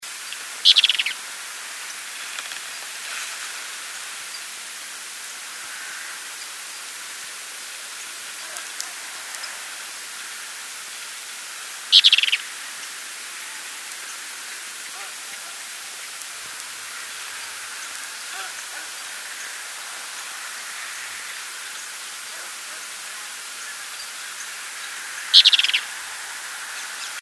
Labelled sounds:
Plain-crested Elaenia (Elaenia cristata)
- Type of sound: call?
- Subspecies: cristata
- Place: Serra do Cipó, MG, Brazil
- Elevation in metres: 1500
- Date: 2005-06-20 08:00